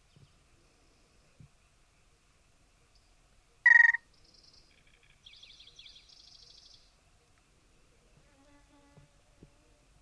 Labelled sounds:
Swinhoe's Rail (Coturnicops exquisitus)
- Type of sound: song